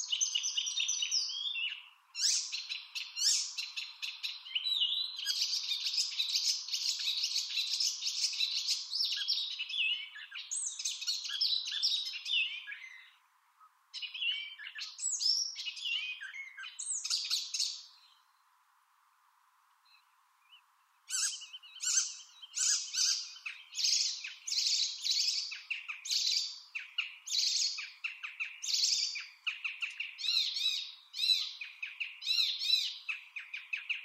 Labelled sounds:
Icterine Warbler (Hippolais icterina)
- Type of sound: song